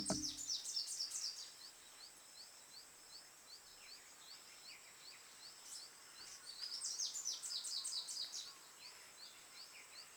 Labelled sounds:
Olive-bellied Sunbird (Cinnyris chloropygius)
- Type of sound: call, song
- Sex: male
- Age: adult
- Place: Lobeke National Park, Petite savanna, Cameroon
- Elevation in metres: 420
- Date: 2019-03-13 09:30
- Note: Same male as XC530220. Some minutes later